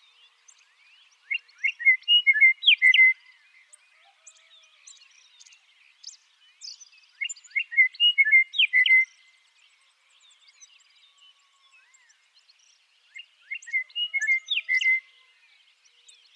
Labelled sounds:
Scott's Oriole (Icterus parisorum)
- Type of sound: dawn song